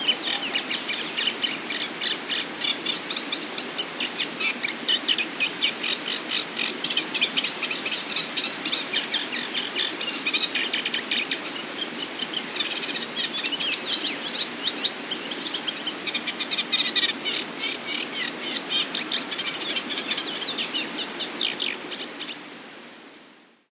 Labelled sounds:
Eurasian Reed Warbler (Acrocephalus scirpaceus)
- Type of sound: song